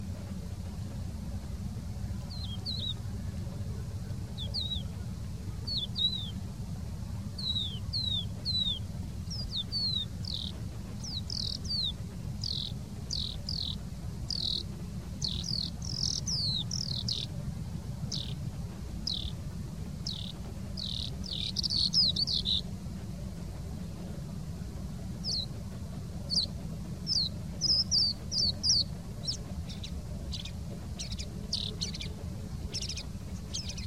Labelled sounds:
Sand Lark (Alaudala raytal)
- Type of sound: call
- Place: Dharasana, Valsad, Gujarat, India
- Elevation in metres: 0
- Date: 2022-02-06 08:30